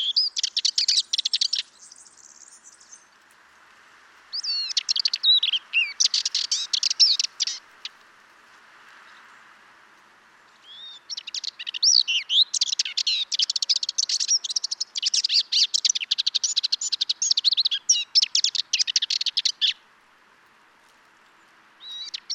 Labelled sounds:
Eastern Subalpine Warbler (Curruca cantillans)
- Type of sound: song